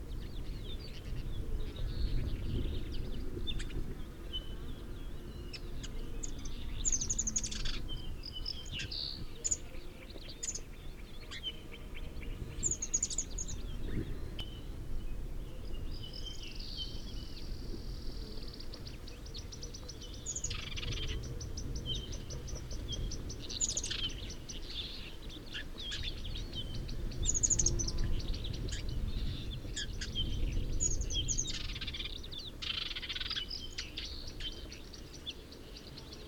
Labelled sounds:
Sombre Tit (Poecile lugubris)
- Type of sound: song
- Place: Nemrut Dagi, Turkey
- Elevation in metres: 950
- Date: 2007-05-30 06:00